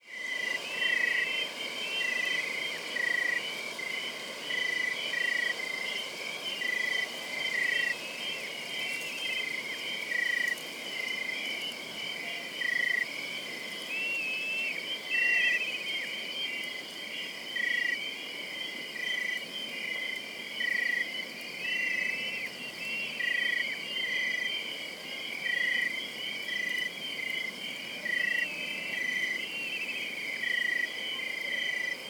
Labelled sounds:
Montane Nightjar (Caprimulgus poliocephalus)
- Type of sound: song
- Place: Ethio-German Park, Debre Libanos, Ethiopia
- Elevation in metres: 2400
- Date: 2018-10-24 19:00